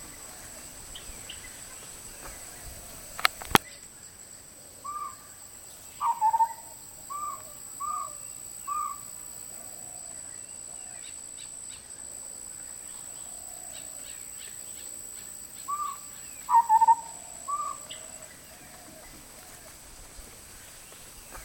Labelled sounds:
Large Scimitar Babbler (Erythrogenys hypoleucos)
- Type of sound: call